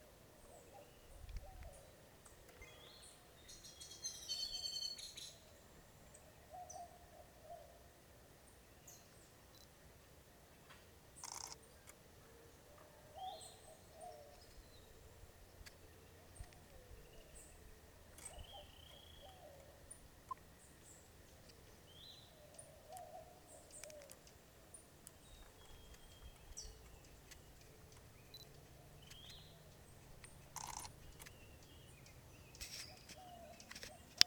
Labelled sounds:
Sad Flycatcher (Myiarchus barbirostris)